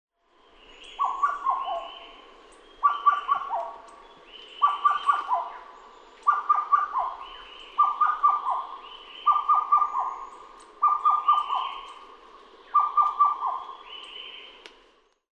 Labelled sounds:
Madagascar Cuckoo (Cuculus rochii)
- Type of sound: song
- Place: Ranomafana National Park, Fianarantsoa, Madagascar
- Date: 2012-10-20 08:00